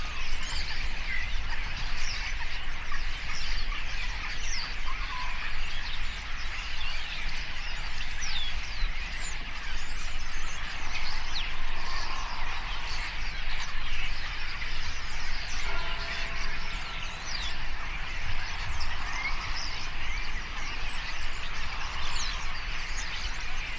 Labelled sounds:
Common Starling (Sturnus vulgaris)
- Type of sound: call
- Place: Lanhouarneau, France
- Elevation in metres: 92
- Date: 2022-12-11 09:30